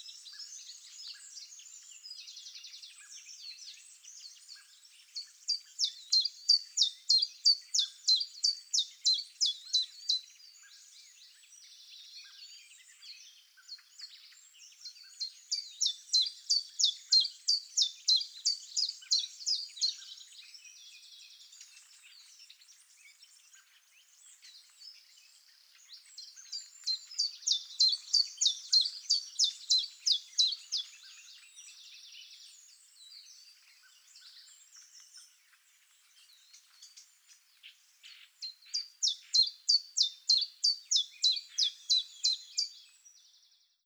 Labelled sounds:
Common Chiffchaff (Phylloscopus collybita)
- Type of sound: song